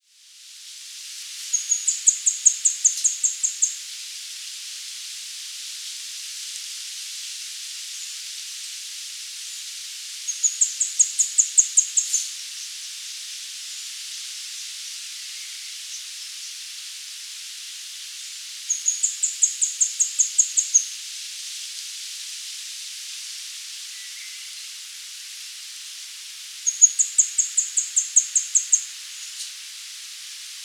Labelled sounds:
Orange-bellied Flowerpecker (Dicaeum trigonostigma)
- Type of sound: song
- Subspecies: xanthopygium
- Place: Bluewater, Baggao, Cagayan, Cagayan Valley, Philippines
- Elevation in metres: 190
- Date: 2024-03-23 15:44